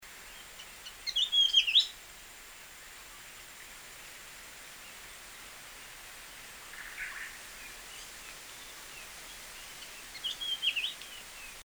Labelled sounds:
Livingstone's Flycatcher (Erythrocercus livingstonei)
- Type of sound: song
- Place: Gwabi River Lodge, Kafue River, Zambia
- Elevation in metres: 380
- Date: 2020-02-12